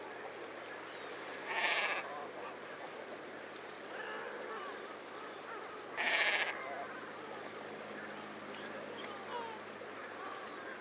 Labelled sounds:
Great Cormorant (Phalacrocorax carbo)
- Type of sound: call
- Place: Great Saltee Island, Wexford, County Wexford, Ireland
- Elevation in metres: 20
- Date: 2022-07-10 11:00